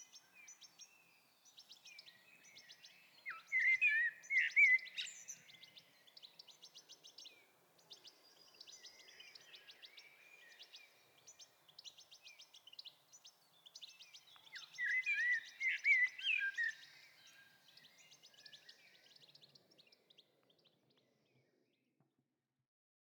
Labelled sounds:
Common Blackbird (Turdus merula)
- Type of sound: song